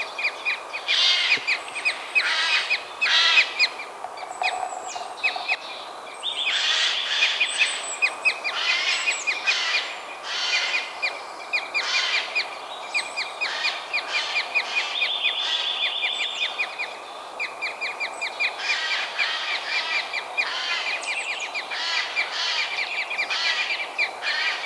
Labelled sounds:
Red Crossbill (Loxia curvirostra)
- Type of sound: call